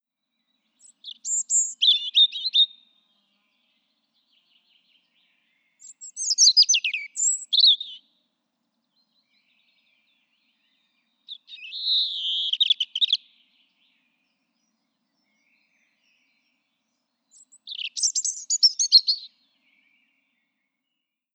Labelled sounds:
European Robin (Erithacus rubecula)
- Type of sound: song
- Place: Karlsvik, Obbola, Västerbottens län, Sweden
- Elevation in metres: 0
- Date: 2022-06-21 07:00